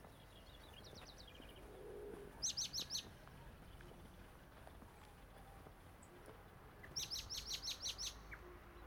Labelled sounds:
Chiguanco Thrush (Turdus chiguanco)
- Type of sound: alarm call
- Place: Cusco, Cuzco, Cuzco, Peru
- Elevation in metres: 3600
- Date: 2018-06-24 08:00